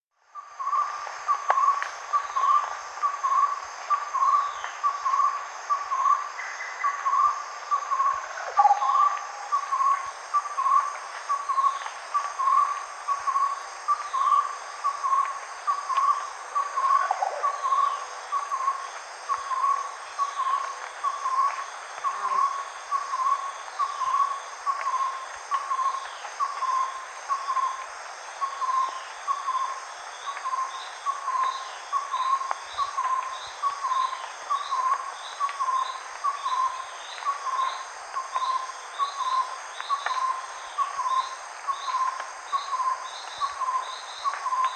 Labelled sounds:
Chestnut-headed Crake (Rufirallus castaneiceps)
- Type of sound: song
- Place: Amazon Manu Lodge, Madre de Dios, Peru
- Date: 2009-07-23 14:00
- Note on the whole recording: ID certainty 100%. (Archiv. tape 544 side A track 11 seq. A)